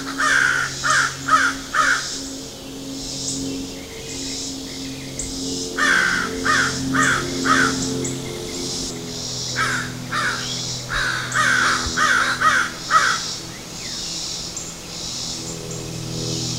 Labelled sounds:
American Crow (Corvus brachyrhynchos)
- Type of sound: call